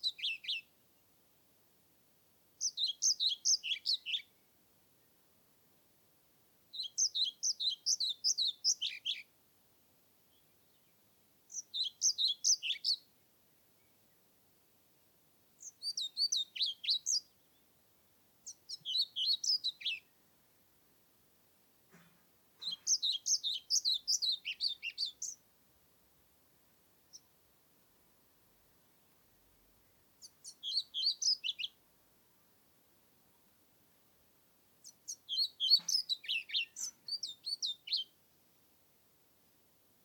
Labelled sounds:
European Pied Flycatcher (Ficedula hypoleuca)
- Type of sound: song